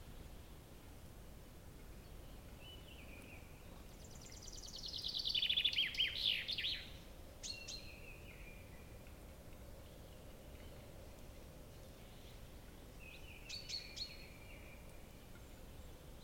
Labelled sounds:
Common Chaffinch (Fringilla coelebs)